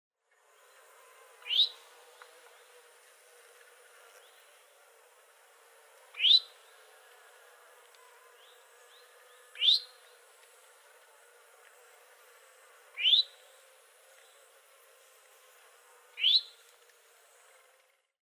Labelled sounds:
Eastern Towhee (Pipilo erythrophthalmus)
- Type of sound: call
- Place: Scrub Ridge Trail, Merritt Island NWR, Brevard County, Florida, United States
- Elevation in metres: 0
- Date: 2013-08-06 09:19